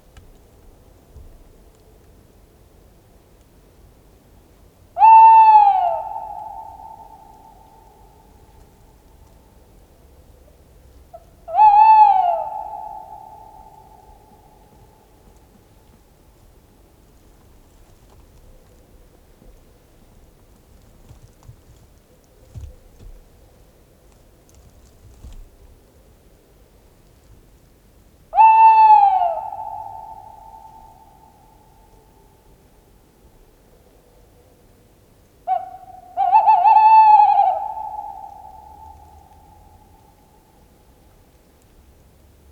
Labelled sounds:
Tawny Owl (Strix aluco)
- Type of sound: song